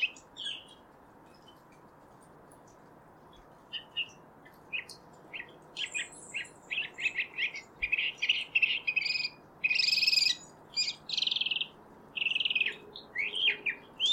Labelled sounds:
Northern Mockingbird (Mimus polyglottos)
- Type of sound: song